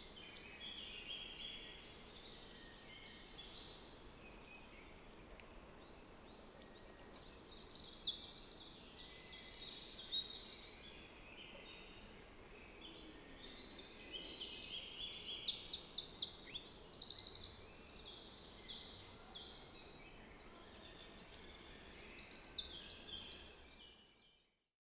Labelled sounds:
Eurasian Wren (Troglodytes troglodytes)
- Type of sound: song